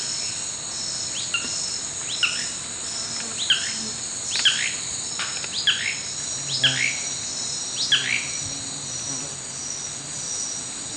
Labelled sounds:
Blue-crowned Manakin (Lepidothrix coronata)
- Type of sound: call